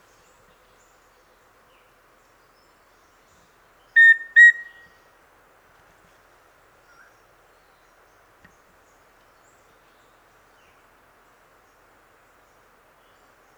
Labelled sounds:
Rufous-breasted Antthrush (Formicarius rufipectus)
- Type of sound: song